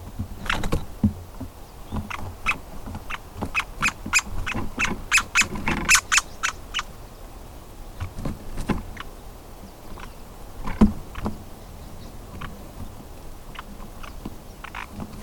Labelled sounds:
Great Spotted Woodpecker (Dendrocopos major)
- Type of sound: call